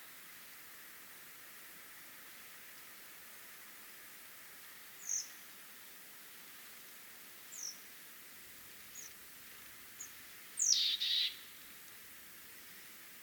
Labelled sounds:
Mexican Chickadee (Poecile sclateri)
- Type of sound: call